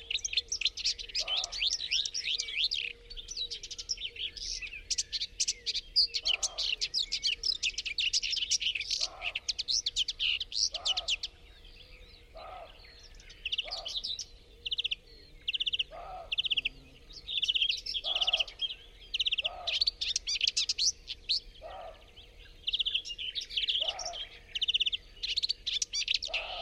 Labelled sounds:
Marsh Warbler (Acrocephalus palustris)
- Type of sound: song